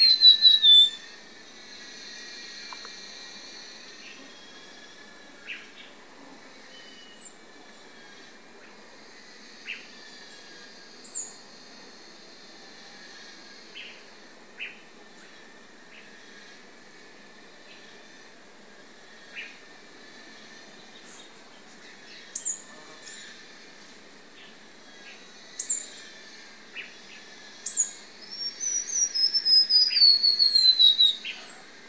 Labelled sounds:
White-rimmed Warbler (Myiothlypis leucoblephara)